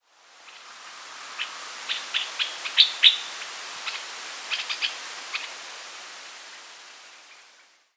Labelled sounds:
Common Bulbul (Pycnonotus barbatus)
- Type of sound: call
- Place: Al Haouz, Marrakech-Safi, Morocco
- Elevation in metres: 1500
- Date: 2019-10-07 21:00